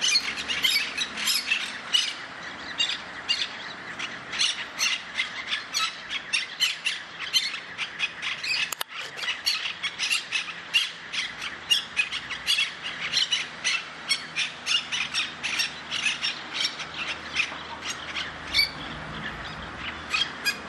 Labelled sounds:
Monk Parakeet (Myiopsitta monachus)